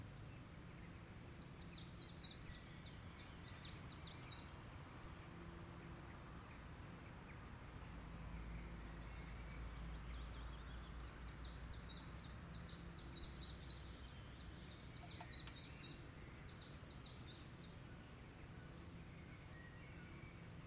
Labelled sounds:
Common Chiffchaff (Phylloscopus collybita)
- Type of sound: song
- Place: Hulesjön, Falköpings soptipp, Falköping, Västra Götaland County, Sweden
- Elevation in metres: 200
- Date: 2012-04-30 00:00